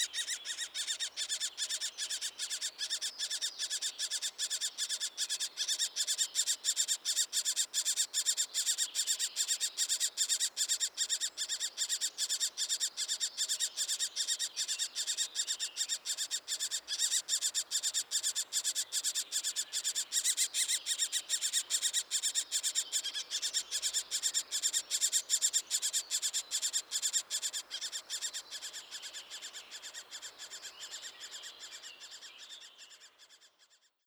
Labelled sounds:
Middle Spotted Woodpecker (Dendrocoptes medius)
- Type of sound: begging call